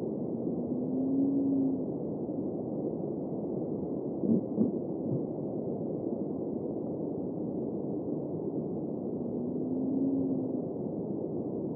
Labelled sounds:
Pacific Imperial Pigeon (Ducula pacifica)
- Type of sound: call